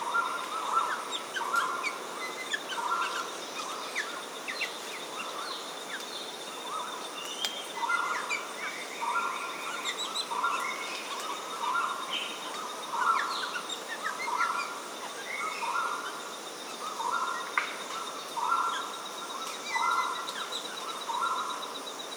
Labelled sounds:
White-cheeked Laughingthrush (Pterorhinus vassali)
- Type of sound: call